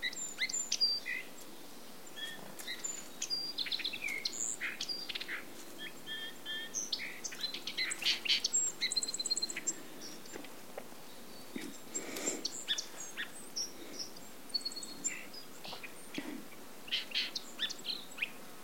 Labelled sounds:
Song Sparrow (Melospiza melodia)
- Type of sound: song